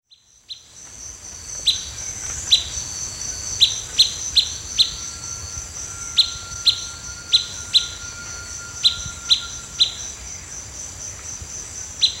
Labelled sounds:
Blackish Pewee (Contopus nigrescens)
- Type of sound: call
- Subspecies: canescens
- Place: Serra dos Carajás, Pará, Brazil
- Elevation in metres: 400
- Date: 2002-02-03 11:00
- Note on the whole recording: Calling from low trees in a clearing in terra firme forest